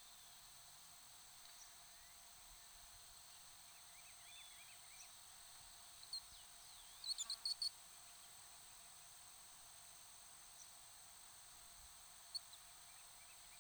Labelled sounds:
White-rumped Sandpiper (Calidris fuscicollis)
- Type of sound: alarm call